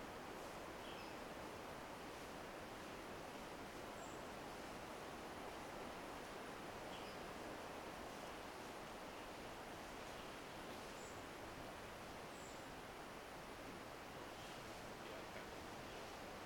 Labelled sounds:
Rusty-winged Starling (Aplonis zelandica)
- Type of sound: call